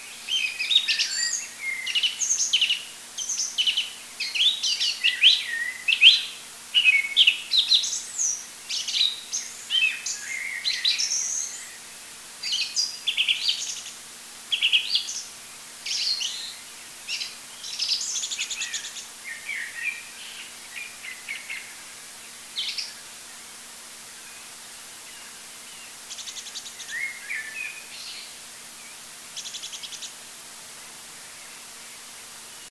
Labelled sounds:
Song Thrush (Turdus philomelos)
- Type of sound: song